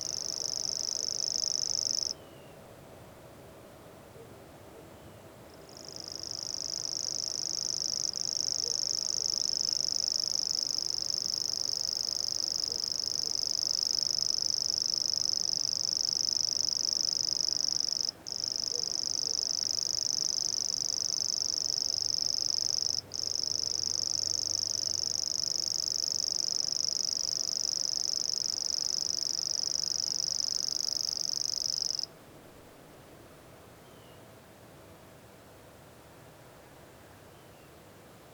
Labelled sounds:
Common Grasshopper Warbler (Locustella naevia)
- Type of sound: song